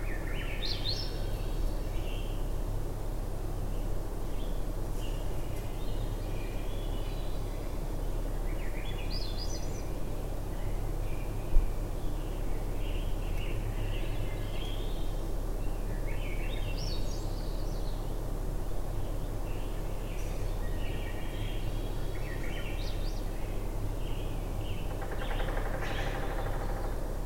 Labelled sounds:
Swainson's Thrush (Catharus ustulatus)
- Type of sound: song